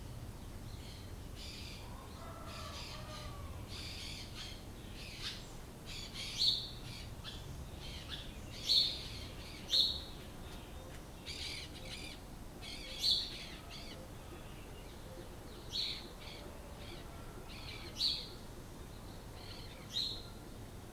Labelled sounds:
Peach-fronted Parakeet (Eupsittula aurea)
- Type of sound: flight call
- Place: Porto Franco, Maranhão Ecopousada Brasil, Brazil
- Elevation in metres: 280
- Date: 2022-12-05 5:53